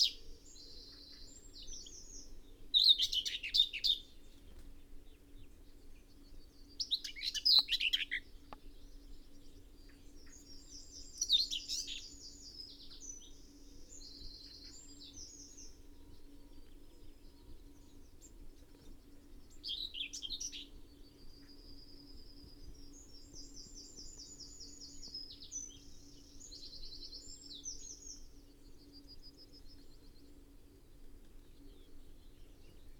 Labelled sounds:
Common Whitethroat (Curruca communis)
- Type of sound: song
- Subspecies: communis
- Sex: male
- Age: adult
- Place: Ryedale District, (near Helperthorpe), North Yorkshire, England, United Kingdom
- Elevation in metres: 80
- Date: 2019-07-13 06:27